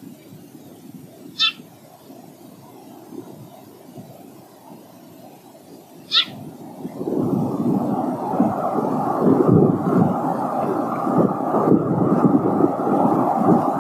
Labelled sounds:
Eurasian Tree Sparrow (Passer montanus)